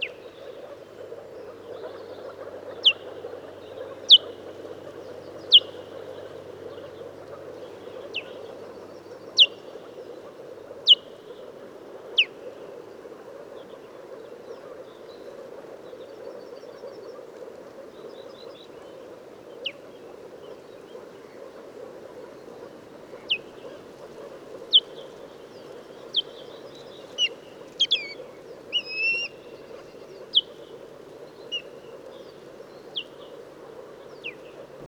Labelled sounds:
Western Osprey (Pandion haliaetus)
- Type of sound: Call